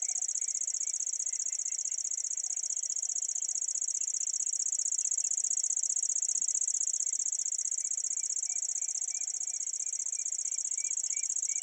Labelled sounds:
Lanceolated Warbler (Locustella lanceolata)
- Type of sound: song